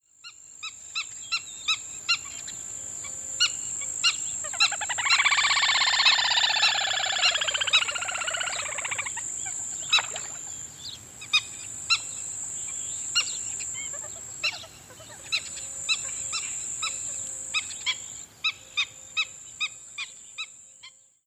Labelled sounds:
Little Grebe (Tachybaptus ruficollis)
- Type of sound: song
- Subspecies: ruficollis
- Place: Dubai, United Arab Emirates
- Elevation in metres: 70
- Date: 2018-04-27 08:00